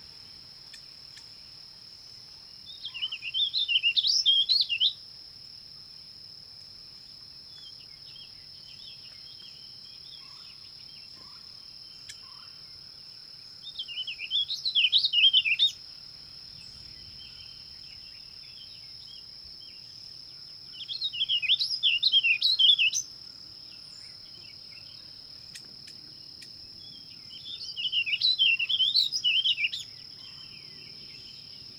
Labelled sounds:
Warbling Vireo (Vireo gilvus)
- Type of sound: call, song
- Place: Honker Bay, Land Between the Lakes, Lyon Co., KY, United States
- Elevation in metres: 110
- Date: 2023-05-23 07:30